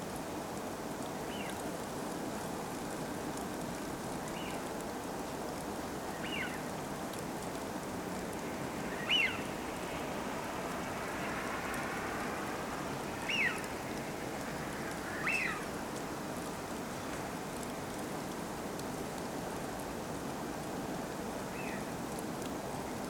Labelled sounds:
Eurasian Wigeon (Mareca penelope)
- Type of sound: nocturnal flight call
- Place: Dunkerque, Nord, Hauts-de-France, France
- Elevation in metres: 10
- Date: 2021-02-08 21:21